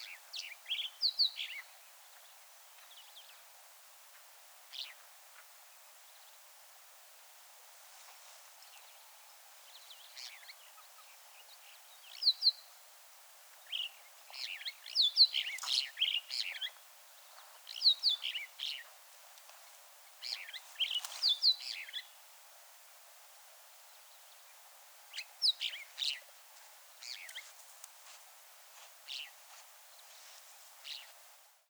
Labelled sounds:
Mountain Wheatear (Myrmecocichla monticola)
- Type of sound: call, song
- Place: Karas Region, Namibia
- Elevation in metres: 1100
- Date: 2023-08-13 06:59